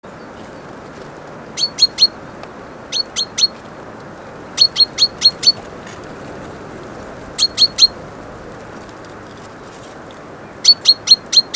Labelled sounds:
Great Tit (Parus major)
- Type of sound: call
- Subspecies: major
- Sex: male
- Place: Cheboksary, gorod Cheboksary, Республика Чувашская - Чувашия, Russian Federation
- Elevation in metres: 190
- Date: 2015-02-22 10:00